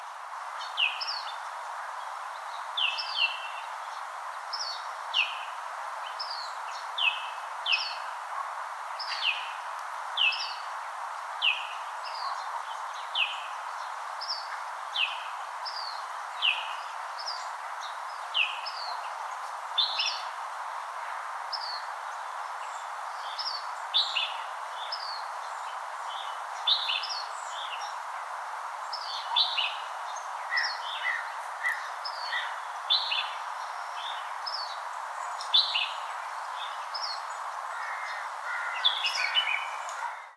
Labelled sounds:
Red-whiskered Bulbul (Pycnonotus jocosus)
- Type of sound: call
- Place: Hidden Hills, CA, United States
- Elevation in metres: 280
- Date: 2020-10-17 08:30